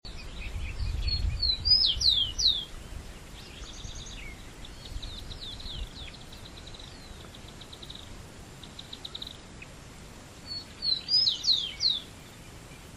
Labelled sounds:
Rufous-collared Sparrow (Zonotrichia capensis)
- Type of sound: song
- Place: Banhado do Maçarico region, Rio Grande, Rio Grande do Sul, Brazil
- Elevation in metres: 3
- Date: 2011-10-11 09:00
- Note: After playback; in bushes in grassland-wetland mosaic